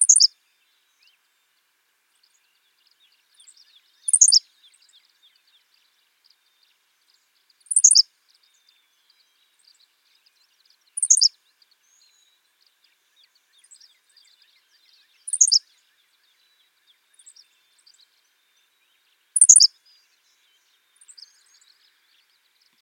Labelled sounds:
Henslow's Sparrow (Centronyx henslowii)
- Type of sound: song